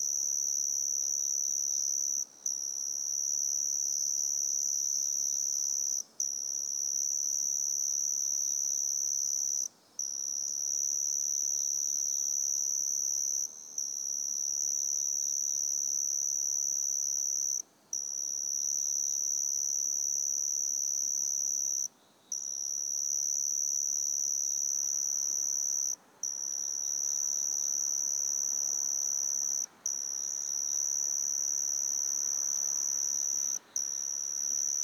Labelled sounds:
Polionemobius taprobanense
- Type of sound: calling song